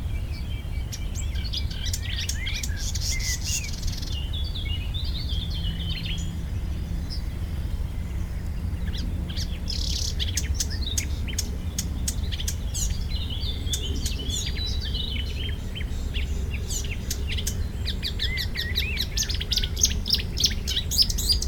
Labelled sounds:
Marsh Warbler (Acrocephalus palustris)
- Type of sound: song